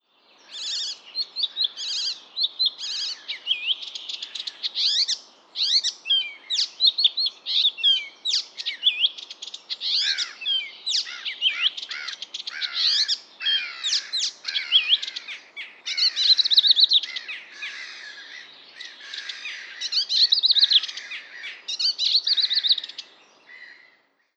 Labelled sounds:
Icterine Warbler (Hippolais icterina)
- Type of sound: song
- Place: Baggböle, Umeå, Västerbottens län, Sweden
- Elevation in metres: 10
- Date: 2022-05-25 07:00